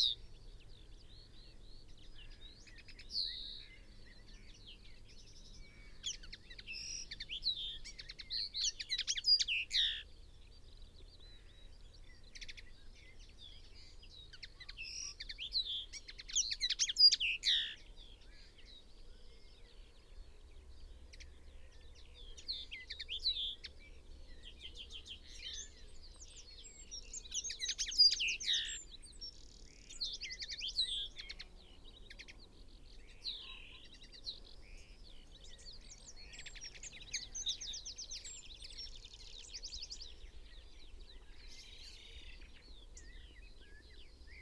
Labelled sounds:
Common Linnet (Linaria cannabina)